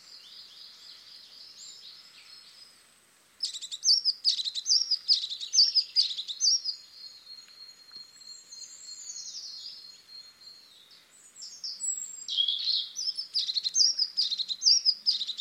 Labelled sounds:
European Crested Tit (Lophophanes cristatus)
- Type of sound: song